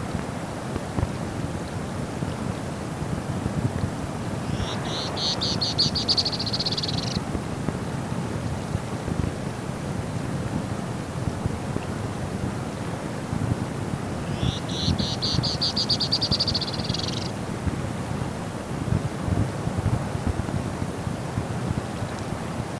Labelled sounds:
Many-striped Canastero (Asthenes flammulata)
- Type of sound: song